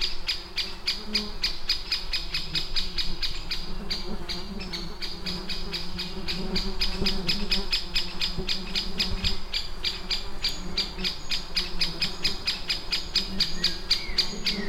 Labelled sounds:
Great Spotted Woodpecker (Dendrocopos major)
- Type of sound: alarm call